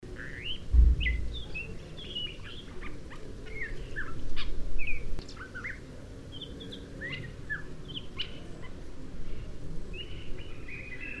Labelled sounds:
Spotted Palm Thrush (Cichladusa guttata)
- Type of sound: song, subsong
- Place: Soi Safari Lodge, Lake Baringo, Baringo County, Kenya
- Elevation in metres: 1000
- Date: 2022-11-13 10:00